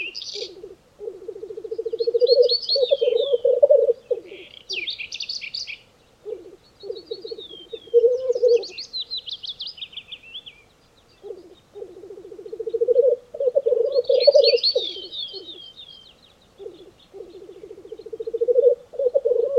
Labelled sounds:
Black Grouse (Lyrurus tetrix)
- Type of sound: song